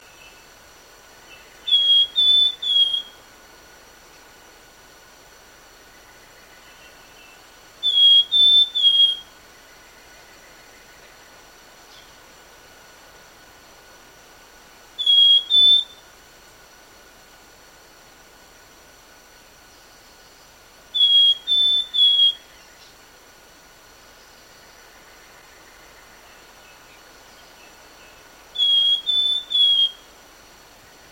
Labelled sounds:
Spot-necked Babbler (Stachyris strialata)
- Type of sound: song
- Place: Vietnam Ho Ke Go, Vietnam
- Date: 1994-06-14